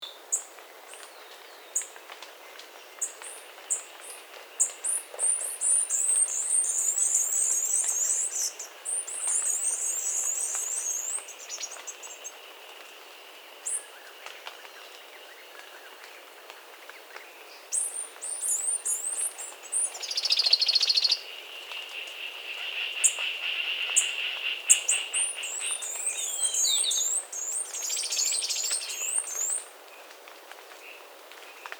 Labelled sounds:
Moustached Brushfinch (Atlapetes albofrenatus)
- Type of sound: call
- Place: RNA Hormiguero de Torcoroma, Ocaña, Norte de Santander, Colombia
- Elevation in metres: 1600
- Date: 2008-08-03 06:10
- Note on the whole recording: calls from a trio of birds